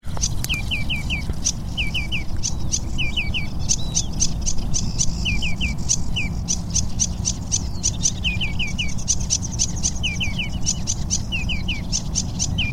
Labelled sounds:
Sedge Warbler (Acrocephalus schoenobaenus)
- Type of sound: song
- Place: Airport Hotel Oulu, Vihiluoto 10, 90440 Kempele, Finland
- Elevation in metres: 0
- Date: 2011-05-30 07:02